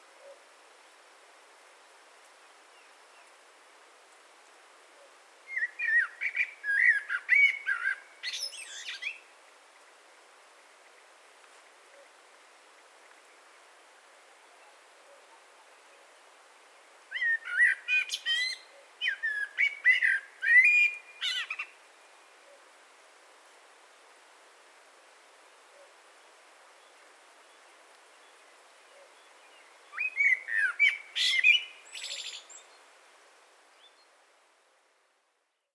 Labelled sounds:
Common Blackbird (Turdus merula)
- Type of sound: song